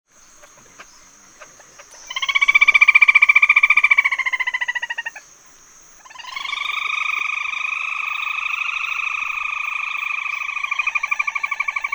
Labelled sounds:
Black-banded Crake (Laterallus fasciatus)
- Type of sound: Song
- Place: El Para, east of Archidona, Napo, Ecuador
- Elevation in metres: 750
- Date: 2011-01-14 11:15
- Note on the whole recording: Responding from wet grassy margins along a road